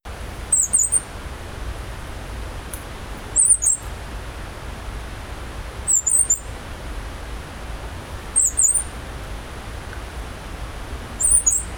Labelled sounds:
Wrenthrush (Zeledonia coronata)
- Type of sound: song
- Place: Sendero Los Quetzales, Chiriqui Province, Panama
- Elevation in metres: 2400
- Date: 2017-11-27 10:10